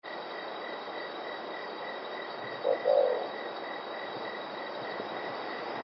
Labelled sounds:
Rusty-barred Owl (Strix hylophila)
- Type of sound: call
- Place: Vale das Taquaras, RJ, Brazil
- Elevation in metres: 1100
- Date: 2009-06-27 18:45